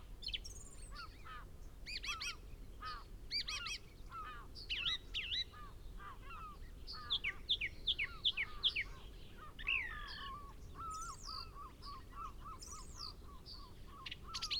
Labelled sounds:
Song Thrush (Turdus philomelos)
- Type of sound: song